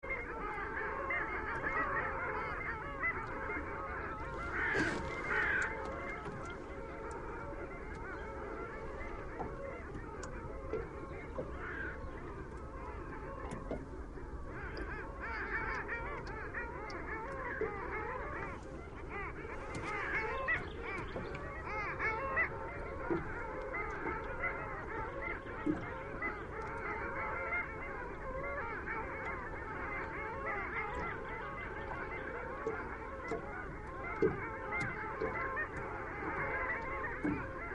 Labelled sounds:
Long-tailed Duck (Clangula hyemalis)
- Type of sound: call
- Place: Stockholms län, Sweden
- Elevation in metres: 0
- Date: 2015-04-13 14:00